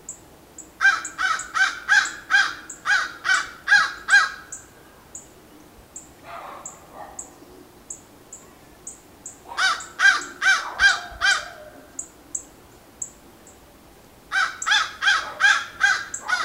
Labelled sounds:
American Crow (Corvus brachyrhynchos)
- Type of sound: call